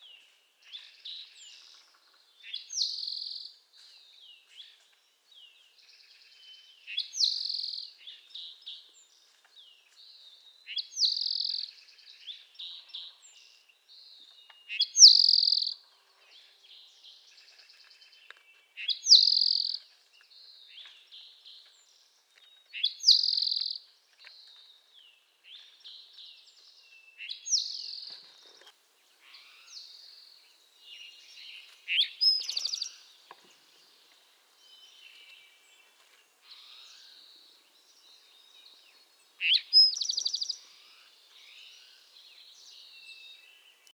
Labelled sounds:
Spotted Towhee (Pipilo maculatus)
- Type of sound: song